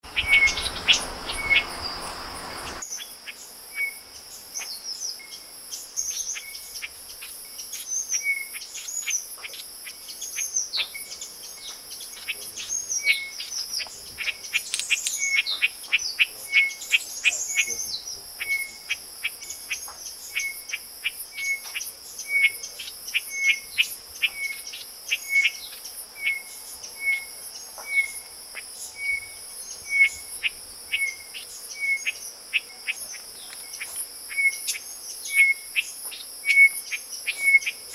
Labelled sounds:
Banded Wattle-eye (Platysteira laticincta)
- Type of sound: song
- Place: Lake Awing, Bamenda Highlands, Cameroon
- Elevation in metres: 2150
- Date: 2012-04-06
- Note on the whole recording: A pair together also some bill clapping might be from this pair, tried to cut out some of the intrusive song of the background birds, this was after playback